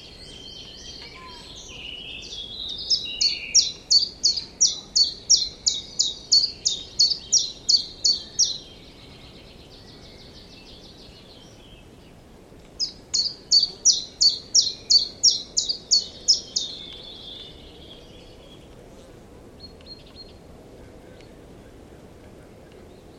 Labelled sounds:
Common Chiffchaff (Phylloscopus collybita)
- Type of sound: song